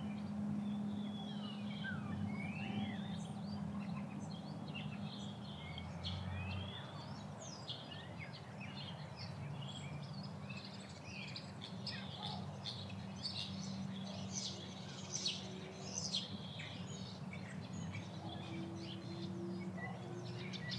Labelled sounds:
Common Starling (Sturnus vulgaris)